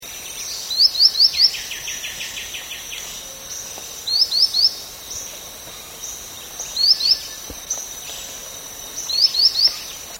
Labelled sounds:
White-lored Tyrannulet (Ornithion inerme)
- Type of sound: song
- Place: Serranía Bala, Pilón Lajas Biosphere Reserve, Beni, Bolivia
- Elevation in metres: 350
- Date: 1996-10-11 7:00